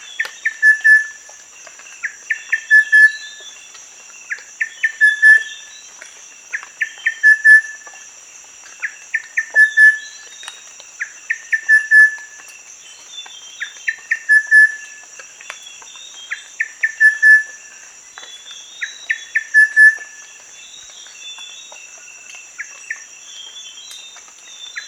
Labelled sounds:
Rufous-winged Illadopsis (Illadopsis rufescens)
- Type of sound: song